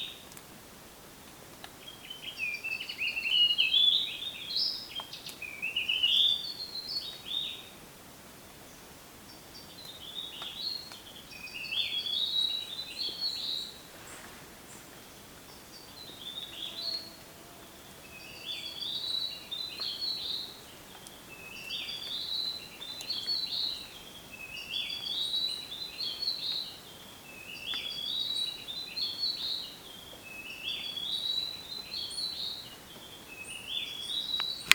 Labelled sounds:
Russet-crowned Warbler (Myiothlypis coronata)
- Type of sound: song